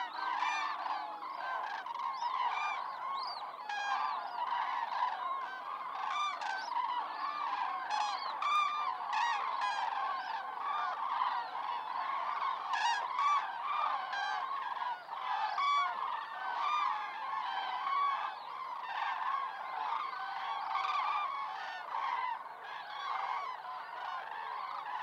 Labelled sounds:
Common Crane (Grus grus)